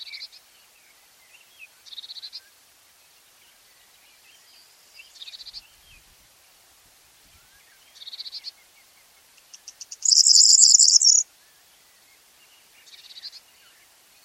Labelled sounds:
Corn Bunting (Emberiza calandra)
- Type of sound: song